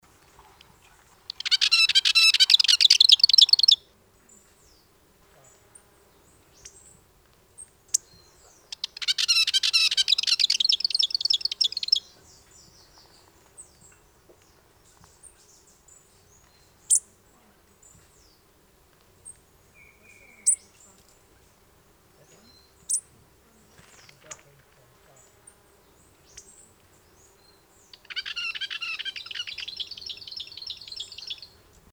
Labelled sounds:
Scarlet-bellied Mountain Tanager (Anisognathus igniventris)
- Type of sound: call, song
- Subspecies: erythrotus
- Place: Yanacocha reserve, Pichincha, Ecuador
- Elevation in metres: 3300
- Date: 2010-07-05 11:00